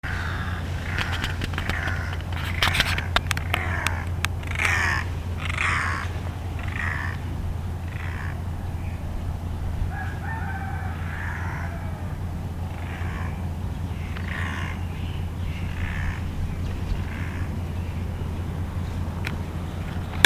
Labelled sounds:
Brown Noddy (Anous stolidus)
- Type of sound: call
- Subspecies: pileatus
- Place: Cook's Bay, Moorea, Society Is., French Polynesia, France
- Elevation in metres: 0
- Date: 2011-01-30 10:00